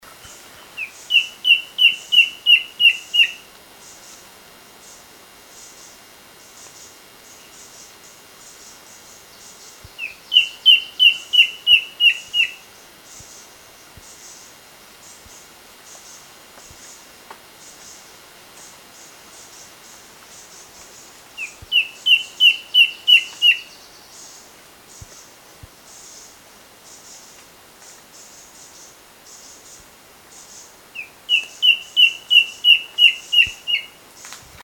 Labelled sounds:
Rufous-breasted Antpitta (Grallaricula leymebambae)
- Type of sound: Song
- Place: Reserva Geobotánico Pululahua, Pichincha, Ecuador
- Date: 2009-06-03 08:40